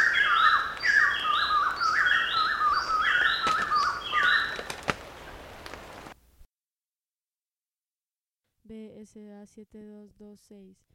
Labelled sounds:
Chestnut Wood Quail (Odontophorus hyperythrus)